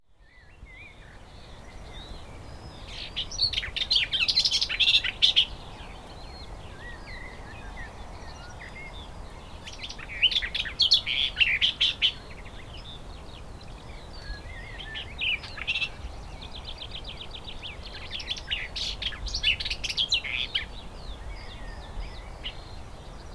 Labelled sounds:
Barred Warbler (Curruca nisoria)
- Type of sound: song
- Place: Polanica-Zdrój, kłodzki, Województwo dolnośląskie, Poland
- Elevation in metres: 380
- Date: 2019-05-04 11:25
- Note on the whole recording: Bushes among fields and meadows, ZOOM H1n